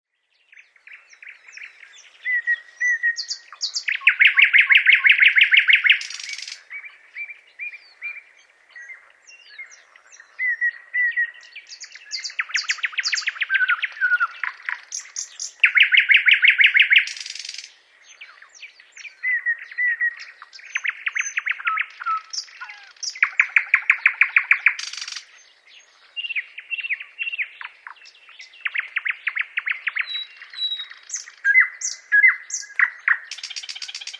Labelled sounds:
Thrush Nightingale (Luscinia luscinia)
- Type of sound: song
- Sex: male
- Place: Działdowo (near Gnojenko), działdowski, warmińsko-mazurskie, Poland
- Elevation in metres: 140
- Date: 2015-05-30 00:30
- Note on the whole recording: Habitat: bushes in the valley of the river